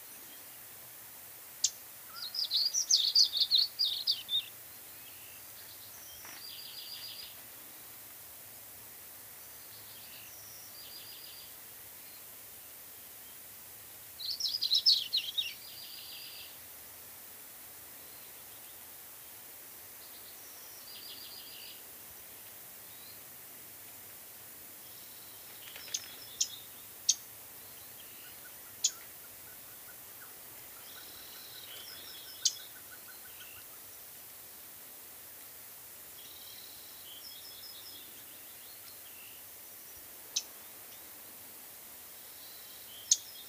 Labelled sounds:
Black-throated Grey Warbler (Setophaga nigrescens)